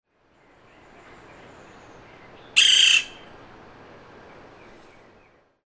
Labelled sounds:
West Indian Woodpecker (Melanerpes superciliaris)
- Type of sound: call
- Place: Abaco Island, Bahamas
- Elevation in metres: 5
- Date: 2010-02-04